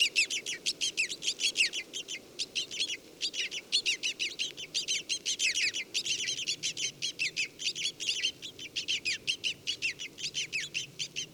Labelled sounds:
Parrot Crossbill (Loxia pytyopsittacus)
- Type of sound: call